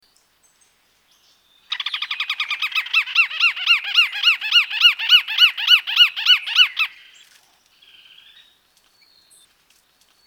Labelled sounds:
Blackish-headed Spinetail (Synallaxis tithys)
- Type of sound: call
- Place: Jorupe reserve, east of Macará, Loja, Ecuador
- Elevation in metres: 700
- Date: 2013-01-24 09:00
- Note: call from the same bird as in XC121075, in response to playback